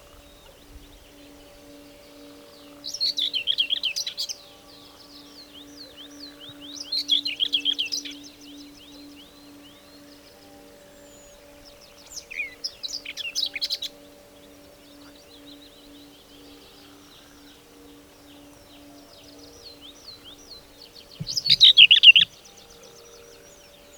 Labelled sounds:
Common Whitethroat (Curruca communis)
- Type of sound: song